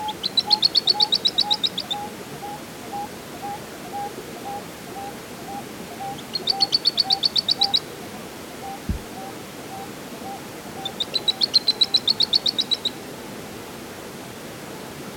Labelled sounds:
Scale-throated Earthcreeper (Upucerthia dumetaria)
- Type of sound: song